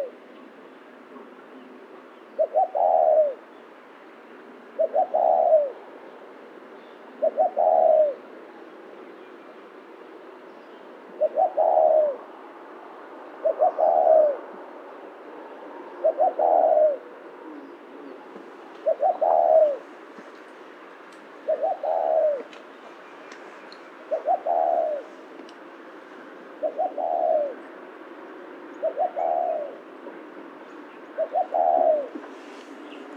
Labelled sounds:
Spotted Dove (Spilopelia chinensis)
- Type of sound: song